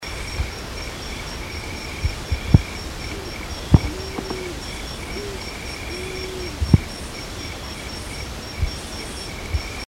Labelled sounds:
Scaled Pigeon (Patagioenas speciosa)
- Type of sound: song
- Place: Reserva La Serrana (Vereda La Serrana), Anori, Antioquia, Colombia
- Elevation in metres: 1800
- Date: 2000-06-05 16:00
- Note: Far